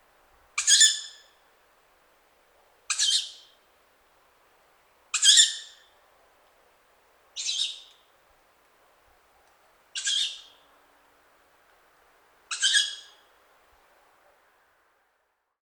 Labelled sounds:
Tawny Owl (Strix aluco)